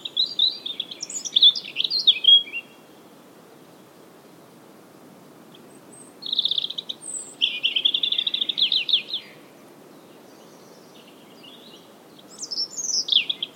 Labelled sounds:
European Robin (Erithacus rubecula)
- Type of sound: song